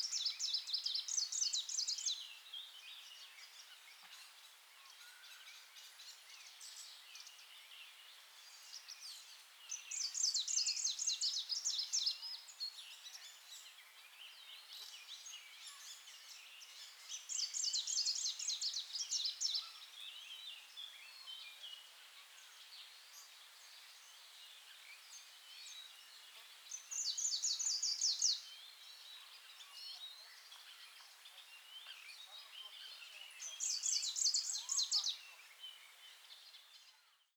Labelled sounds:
Greenish Warbler (Phylloscopus trochiloides)
- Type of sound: song